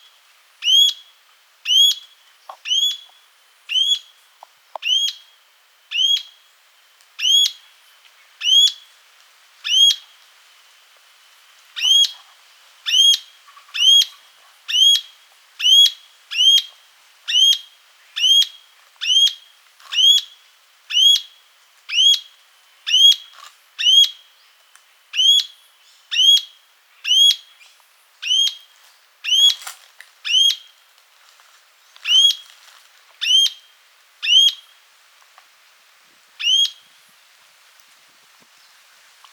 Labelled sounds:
Rufous-tailed Jacamar (Galbula ruficauda)
- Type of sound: song